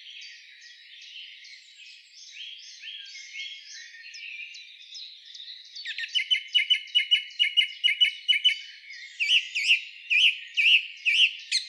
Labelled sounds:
Song Thrush (Turdus philomelos)
- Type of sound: song